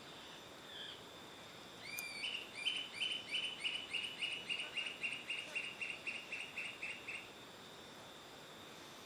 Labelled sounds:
Buff-bellied Puffbird (Notharchus swainsoni)
- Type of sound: song
- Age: adult
- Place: Fazenda São Miguel, Itajá, Goiás, Brazil
- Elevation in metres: 550
- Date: 2023-10-21 16:47
- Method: in the hand